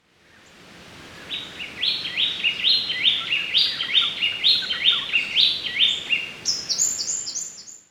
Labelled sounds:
Macleay's Honeyeater (Xanthotis macleayanus)
- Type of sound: song
- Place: Koah, Queensland, Australia
- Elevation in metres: 420
- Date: 2013-11-06 07:00